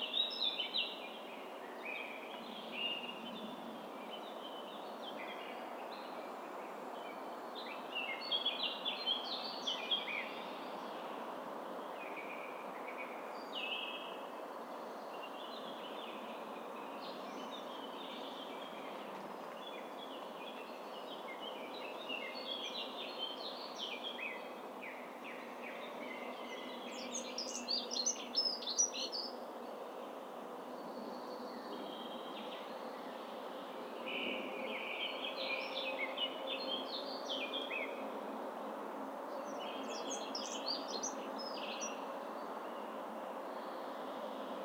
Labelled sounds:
Dunnock (Prunella modularis)
- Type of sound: song